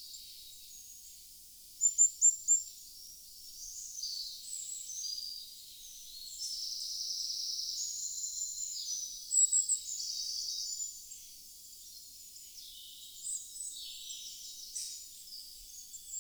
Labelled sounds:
Common Firecrest (Regulus ignicapilla)
- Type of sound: call